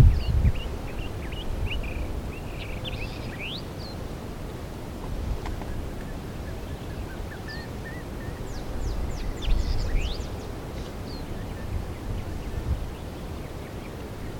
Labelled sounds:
White-eyed Vireo (Vireo griseus)
- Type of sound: song